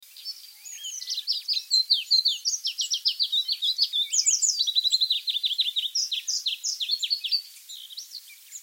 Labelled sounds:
Pallas's Leaf Warbler (Phylloscopus proregulus)
- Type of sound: song
- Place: Mian shan, Shanxi province, China
- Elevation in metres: 1600
- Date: 2006-05-05 06:00